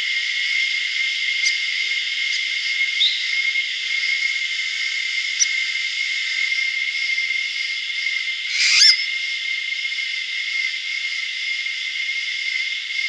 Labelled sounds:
Golden Bowerbird (Prionodura newtoniana)
- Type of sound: call